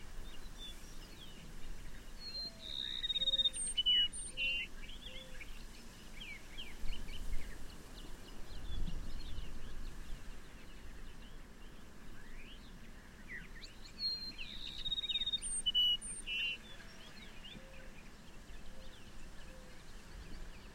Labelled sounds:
Cassin's Sparrow (Peucaea cassinii)
- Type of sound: song
- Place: General Bravo, Nuevo León, Mexico
- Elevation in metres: 260
- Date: 2017-05-15 13:00